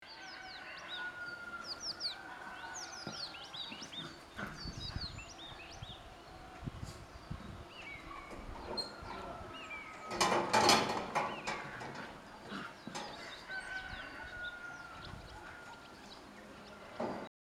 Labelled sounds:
Common Starling (Sturnus vulgaris)
- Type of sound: song
- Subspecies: vulgaris
- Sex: male
- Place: Toky, Pidvolochys'kyi district, Ternopil's'ka oblast, Ukraine
- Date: 2017-03-05 08:40